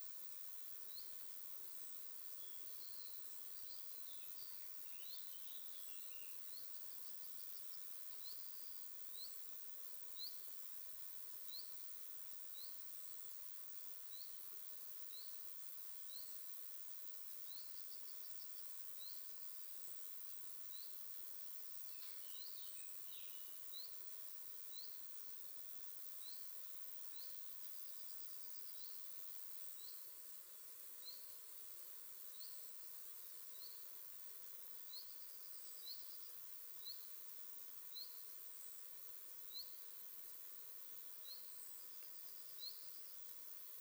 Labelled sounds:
Common Chiffchaff (Phylloscopus collybita)